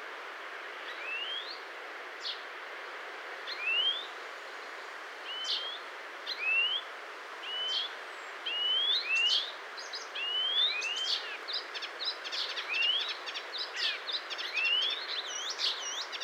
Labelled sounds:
Icterine Warbler (Hippolais icterina)